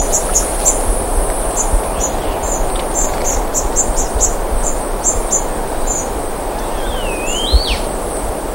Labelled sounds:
Tawny-breasted Parrotfinch (Erythrura hyperythra)
- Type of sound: begging call, call
- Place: Yang Highlands, Gading, Probolinggo, Jawa Timur, Indonesia
- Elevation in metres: 2500
- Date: 1989-07-04 08:50